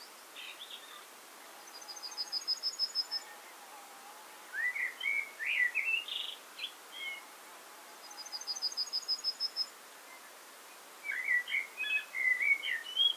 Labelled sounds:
Common Blackbird (Turdus merula)
- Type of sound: song